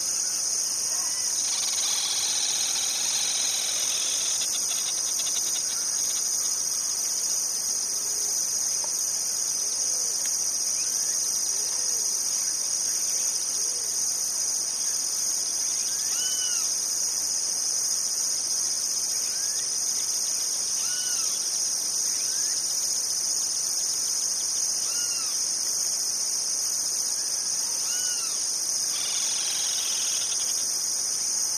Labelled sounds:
Least Grebe (Tachybaptus dominicus)
- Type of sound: song
- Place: Bambuí, Minas Gerais, Brazil
- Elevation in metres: 700
- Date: 2013-05-03 17:40